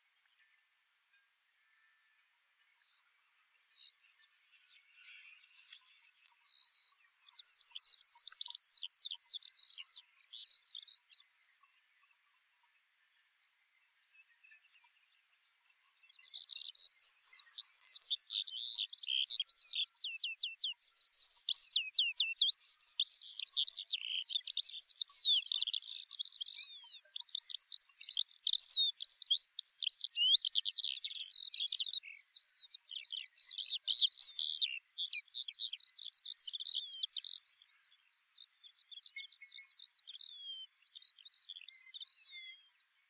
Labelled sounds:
Eurasian Skylark (Alauda arvensis)
- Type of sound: song